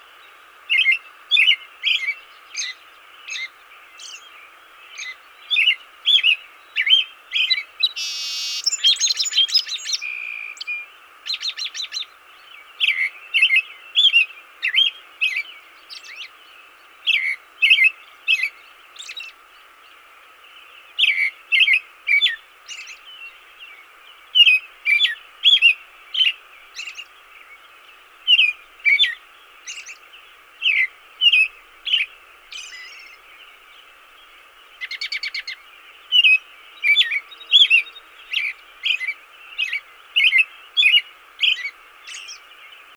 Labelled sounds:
American Robin (Turdus migratorius)